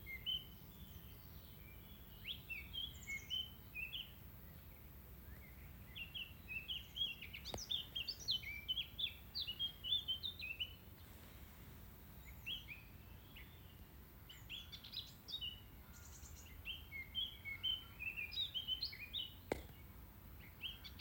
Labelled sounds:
Eurasian Blackcap (Sylvia atricapilla)